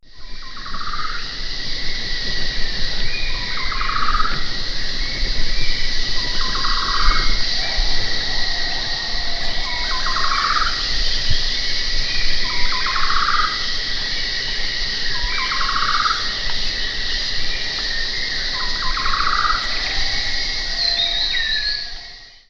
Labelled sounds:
Green Broadbill (Calyptomena viridis)
- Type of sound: song
- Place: Main road from HQ, Sri Phang Nga National Park, Thailand
- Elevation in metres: 50
- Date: 2014-05-04 08:30